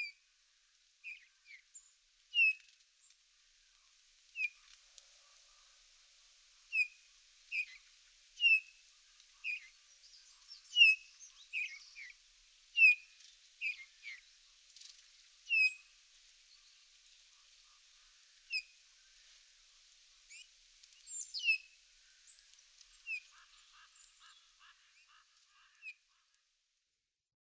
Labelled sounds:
Eurasian Bullfinch (Pyrrhula pyrrhula)